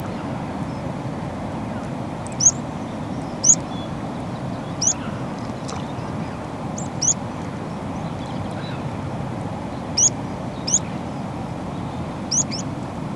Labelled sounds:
European Rock Pipit (Anthus petrosus)
- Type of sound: flight call
- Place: Ireland (near Ballyvoge), Cork, County Cork, Ireland
- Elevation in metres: 50
- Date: 2021-09-13 07:00